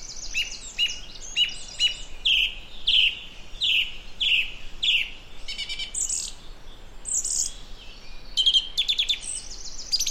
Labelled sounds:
Song Thrush (Turdus philomelos)
- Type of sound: song